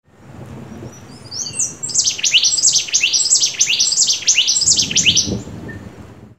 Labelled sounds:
Cabanis's Wren (Cantorchilus modestus)
- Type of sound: song
- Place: Monte Verde Cloud Forest Reserve, Costa Rica
- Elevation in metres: 1700
- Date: 2016-07-03 09:00